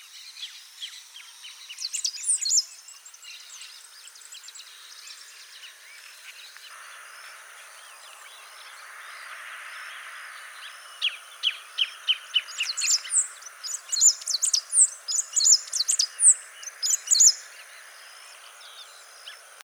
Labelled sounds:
Pampa Finch (Embernagra platensis)